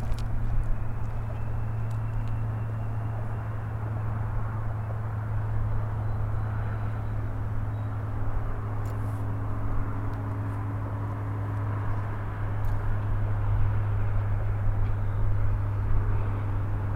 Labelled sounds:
Yellow-crowned Night Heron (Nyctanassa violacea)
- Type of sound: call